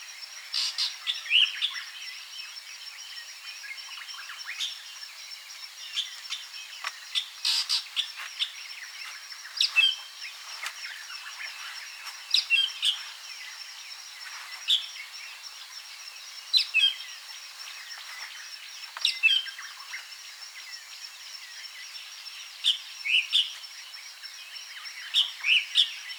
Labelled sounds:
Fork-tailed Drongo (Dicrurus adsimilis)
- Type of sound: call, song
- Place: Ruaha Hilltop Lodge, Iringa Region, Tanzania
- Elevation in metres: 1000
- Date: 2019-01-01 06:00
- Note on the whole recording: Zoom H6 EM-172 Overnight recording